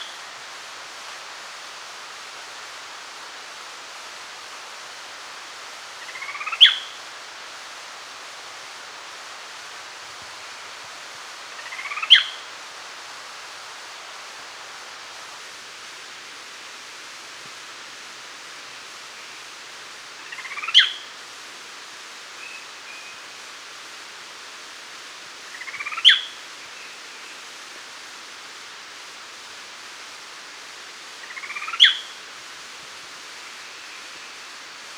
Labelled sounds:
Greyish Mourner (Rhytipterna simplex)